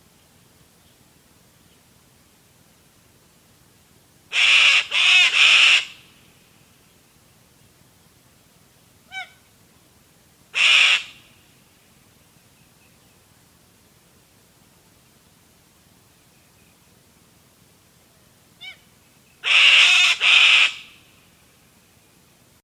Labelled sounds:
Little Corella (Cacatua sanguinea)
- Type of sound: call